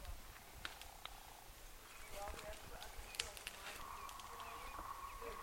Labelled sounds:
Northern Leopard Frog (Lithobates pipiens)
- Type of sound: advertisement call
- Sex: male
- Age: adult
- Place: Agatha A. Durland Scout Reservation, Putnam Valley, New York, United States
- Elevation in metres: 0
- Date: 2014-04-27 07:00
- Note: Poor recording